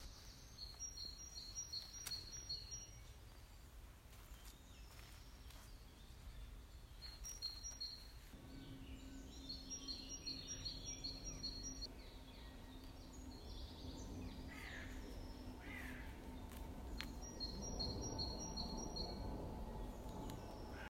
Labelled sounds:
Great Tit (Parus major)
- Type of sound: song
- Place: Riserva Naturale dell'Insugherata, Roma, Lazio, Italy
- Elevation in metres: 80
- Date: 2019-04-16 09:30